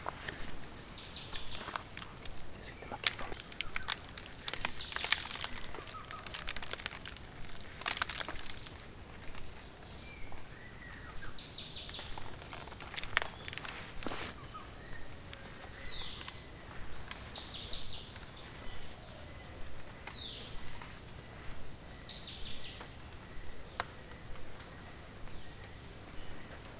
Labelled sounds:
Orange-breasted Trogon (Harpactes oreskios)
- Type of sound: song